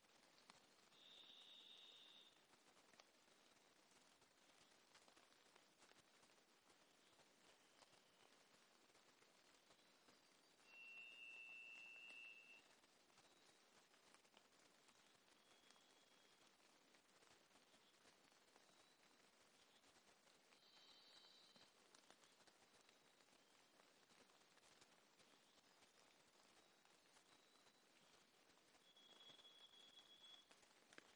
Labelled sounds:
Varied Thrush (Ixoreus naevius)
- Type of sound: song